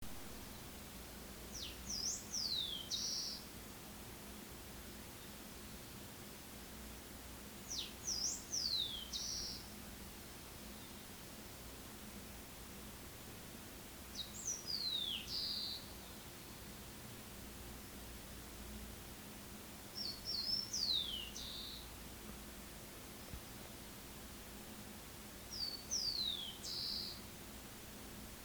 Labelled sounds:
Rufous-collared Sparrow (Zonotrichia capensis)
- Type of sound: song
- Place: Casco Urbano (Manizales, Caldas), Colombia
- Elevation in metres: 2100
- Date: 2012-11-16 04:30